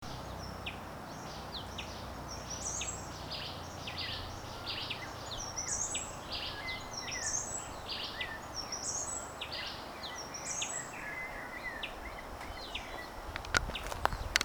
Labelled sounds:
Hepatic Tanager (Piranga hepatica)
- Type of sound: call
- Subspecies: albifacies
- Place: El Tizatillo, near Tegucigalpa, Honduras
- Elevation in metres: 1300
- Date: 2016-05-20 16:00